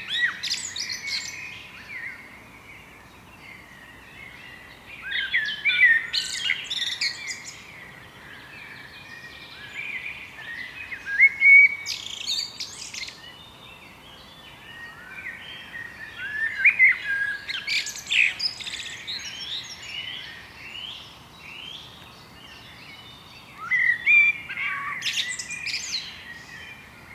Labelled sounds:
Common Blackbird (Turdus merula)
- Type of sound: song